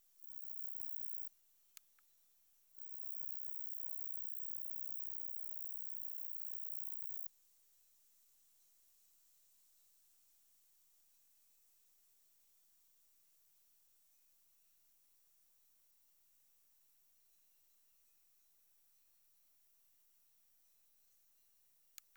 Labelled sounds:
Roesel’s Bush-cricket (Roeseliana roeselii)
- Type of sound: calling song
- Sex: male
- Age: adult
- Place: Grand Est, Haut-Rhin, Route de Geishouse, Geishouse, Thann-Guebwiller, France
- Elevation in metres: 1199
- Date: 2022-07-29